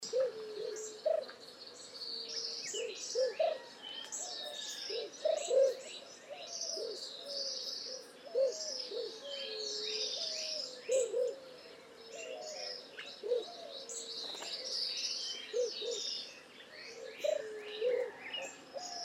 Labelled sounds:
Russet-crowned Motmot (Momotus mexicanus)
- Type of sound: call, interaction calls
- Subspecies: vanrossemi
- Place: Parque La Colorada, Álamos, Sonora, Mexico
- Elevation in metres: 400
- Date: 2018-07-27 05:38